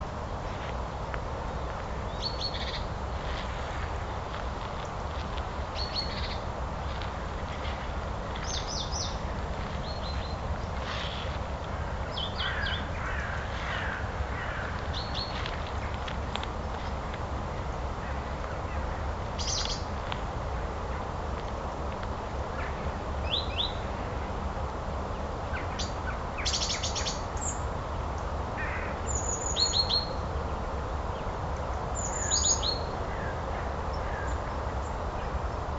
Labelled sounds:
Great Tit (Parus major)
- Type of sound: call
- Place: Cheboksary, Russian Federation
- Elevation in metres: 140
- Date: 2012-10-03